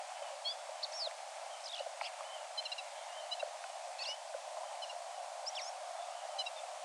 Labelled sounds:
Citril Finch (Carduelis citrinella)
- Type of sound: flight call
- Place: Saint-Christol, Vaucluse, Provence-Alpes-Côte d'Azur, France
- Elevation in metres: 1100
- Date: 2020-11-23 10:00